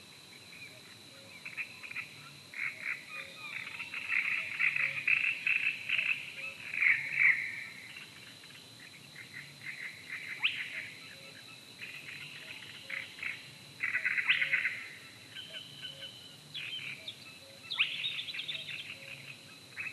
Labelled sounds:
Great Reed Warbler (Acrocephalus arundinaceus)
- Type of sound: song